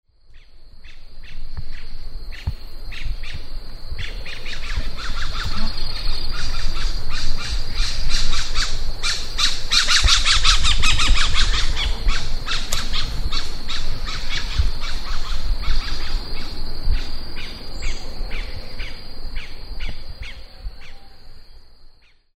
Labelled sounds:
Yellow-rumped Cacique (Cacicus cela)
- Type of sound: call
- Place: Chapada dos Guimarães, Mato Grosso state, Brazil
- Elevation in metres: 700
- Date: 2011-06-08 07:40